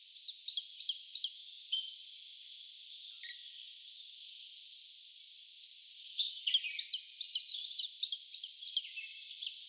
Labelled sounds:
Andaman Serpent Eagle (Spilornis elgini)
- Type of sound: call
- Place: Diglipur_Seven_Families_small_village_north_Andaman_India, India
- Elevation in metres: 6
- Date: 2022-03-16 07:58